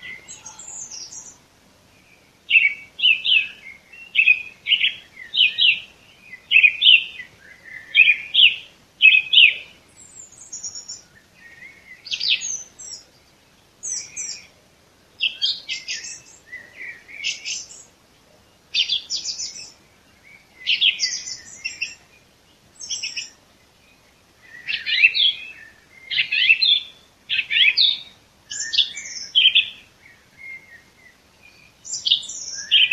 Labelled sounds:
Song Thrush (Turdus philomelos)